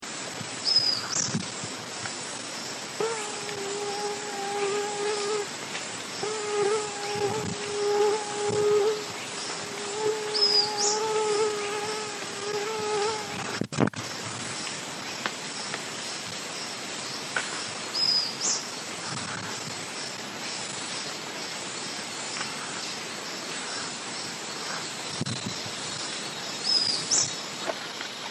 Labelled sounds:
Ruddy-tailed Flycatcher (Terenotriccus erythrurus)
- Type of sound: call
- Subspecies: brunneifrons
- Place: Tuichi-Hondo, 30 km se of Chalalan; Madidi NP, La Paz, Bolivia
- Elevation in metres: 350
- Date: 2001-02-26 10:11